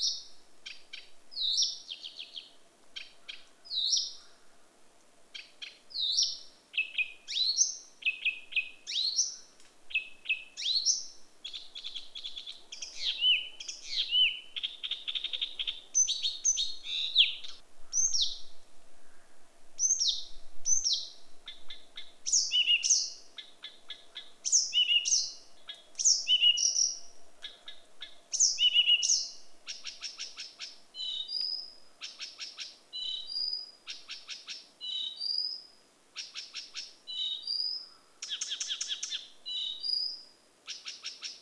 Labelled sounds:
Blyth's Reed Warbler (Acrocephalus dumetorum)